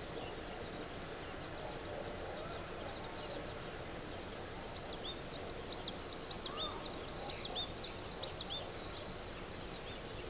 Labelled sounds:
Common Chiffchaff (Phylloscopus collybita)